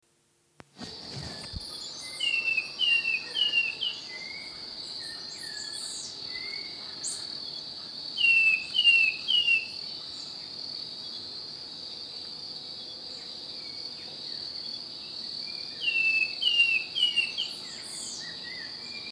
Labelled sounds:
Recurve-billed Bushbird (Clytoctantes alixii)
- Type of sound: song
- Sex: male
- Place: RNA Reinita Cielo Azul, San Vicente de Chucuri, Santander, Colombia
- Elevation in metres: 1400
- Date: 2007-04-29